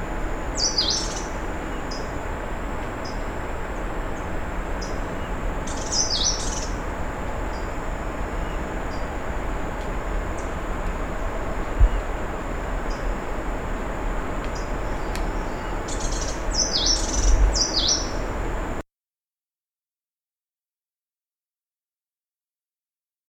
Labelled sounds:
Lesser Greenlet (Pachysylvia decurtata)
- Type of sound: alarm call